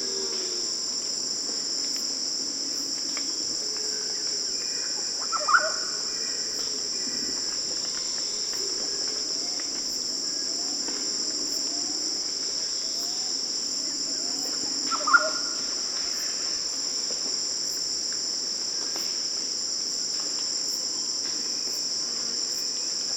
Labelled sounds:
Dusky-brown Oriole (Oriolus phaeochromus)
- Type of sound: song